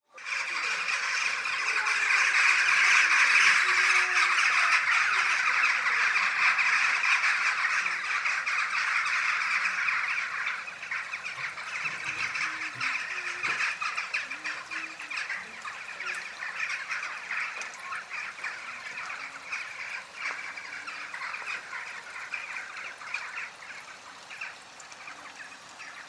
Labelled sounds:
Western Jackdaw (Coloeus monedula)
- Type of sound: flight call
- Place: Brederolaan, Eindhoven, Noord-Brabant, Netherlands
- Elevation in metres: 20
- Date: 2022-12-25 16:40